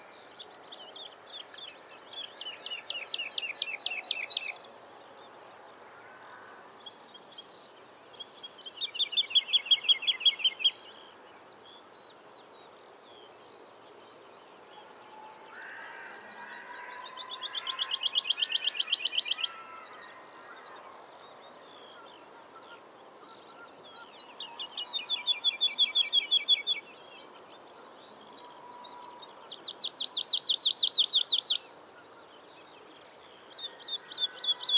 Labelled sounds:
Woodlark (Lullula arborea)
- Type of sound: song
- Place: Kalmthout, Antwerpen, Vlaanderen, Belgium
- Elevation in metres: 20
- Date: 2020-04-05 00:00